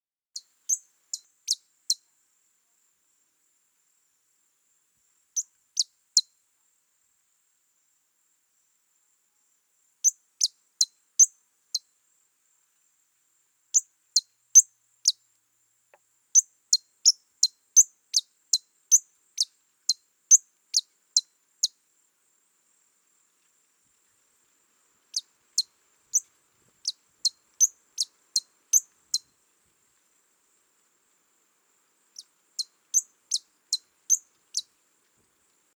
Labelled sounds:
White-vented Violetear (Colibri serrirostris)
- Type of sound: song